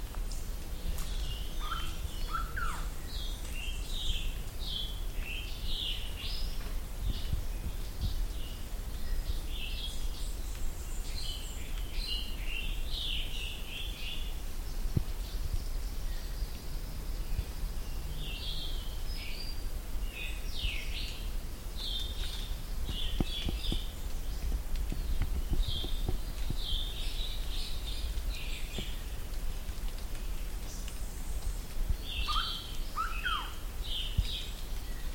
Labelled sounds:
Hooded Berryeater (Carpornis cucullata)
- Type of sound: song
- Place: Ilhabela, São Paulo, Brazil
- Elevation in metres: 190
- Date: 2012-09-08 09:30
- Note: Dense primary forest